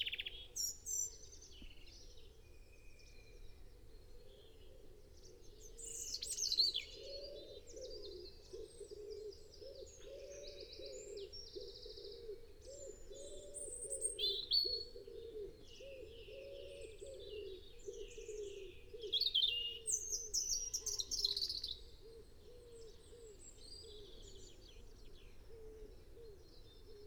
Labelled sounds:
European Robin (Erithacus rubecula)
- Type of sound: song